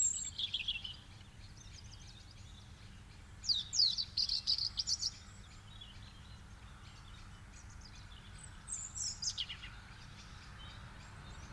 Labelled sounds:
European Robin (Erithacus rubecula)